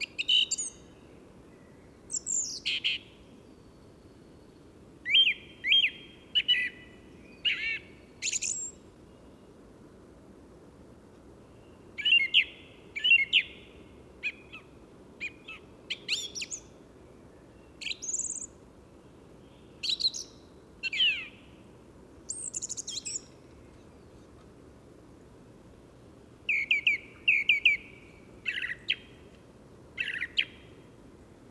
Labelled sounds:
Song Thrush (Turdus philomelos)
- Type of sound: song